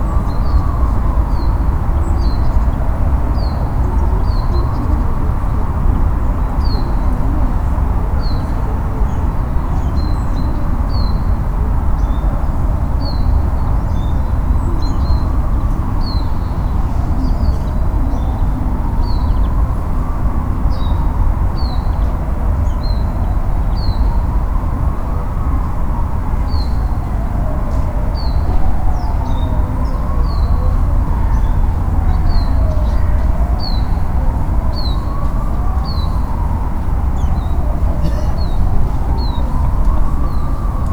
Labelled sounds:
Eurasian Siskin (Spinus spinus)
- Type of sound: call
- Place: Dziki Park Angielski na Gocławiu (near Warszawa), Warszawa, Mazowieckie, Poland
- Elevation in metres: 80
- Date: 2024-03-15 08:30
- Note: morning, town park